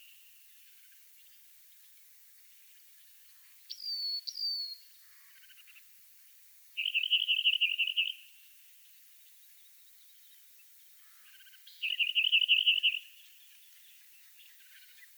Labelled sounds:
Rock Wren (Salpinctes obsoletus)
- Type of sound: song